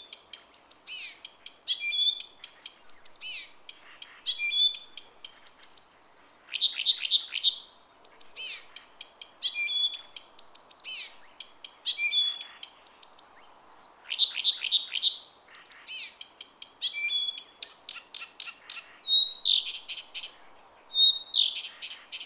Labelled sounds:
Blyth's Reed Warbler (Acrocephalus dumetorum)